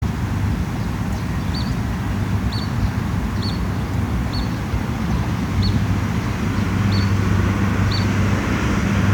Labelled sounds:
Black-winged Stilt (Himantopus himantopus)
- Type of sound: call
- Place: Tambon Lahan, Amphoe Bang Bua Thong, Chang Wat Nonthaburi, Thailand
- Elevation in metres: 0
- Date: 2018-02-04 12:30